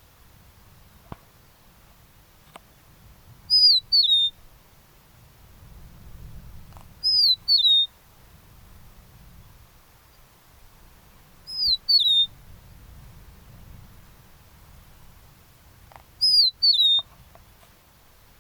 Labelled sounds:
Rufous-naped Lark (Mirafra africana)
- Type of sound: call